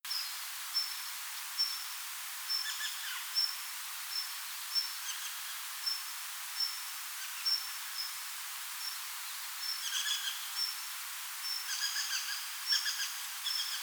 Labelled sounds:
Daurian Redstart (Phoenicurus auroreus)
- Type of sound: call
- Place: Baikal Ringing Station, Tankhoy, Irkutsk, Russian Federation
- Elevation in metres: 440
- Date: 2018-05-15 08:36